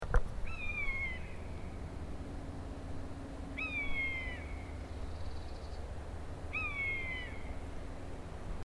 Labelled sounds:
Common Buzzard (Buteo buteo)
- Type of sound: flight call
- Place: Ridlington, Rutland, England, United Kingdom
- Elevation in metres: 110
- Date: 2022-11-25 10:00
- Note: Calls from bird in flight over copse